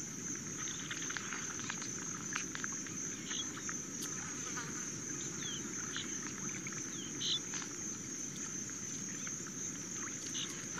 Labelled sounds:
Canary White-eye (Zosterops luteus)
- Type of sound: call